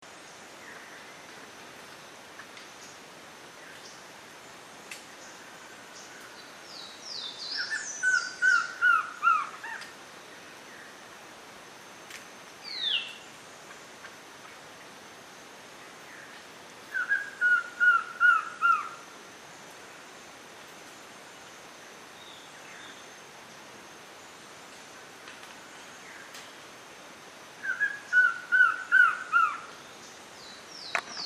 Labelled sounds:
Collared Trogon (Trogon collaris)
- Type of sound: song
- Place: Porto Estrela, Mato Grosso, Brazil
- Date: 2017-03-05 05:00